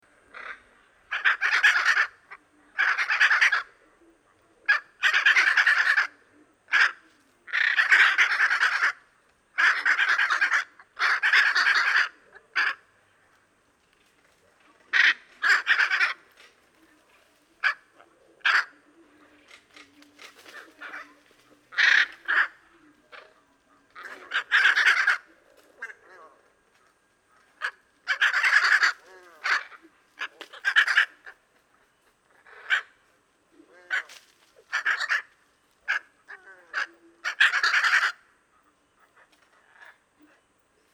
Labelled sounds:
Hyacinth Macaw (Anodorhynchus hyacinthinus)
- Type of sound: call
- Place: Porto Jofre, Mato Grosso, Brazil
- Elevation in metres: 110
- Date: 2012-10-15 06:00
- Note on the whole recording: natural vocalizations; less harsh and more loosely modulated calls from a pair of birds roosting in a large tree on the grounds of a hotel